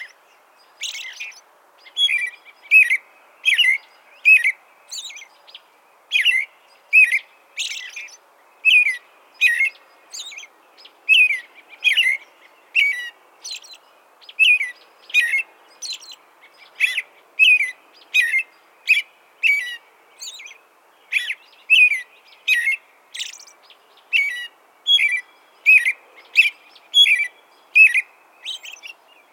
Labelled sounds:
American Robin (Turdus migratorius)
- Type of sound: song